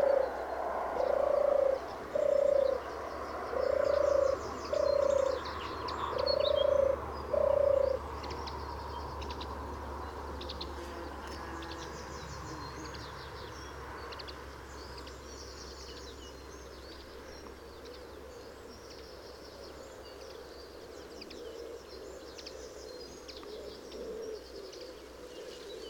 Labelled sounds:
European Turtle Dove (Streptopelia turtur)
- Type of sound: song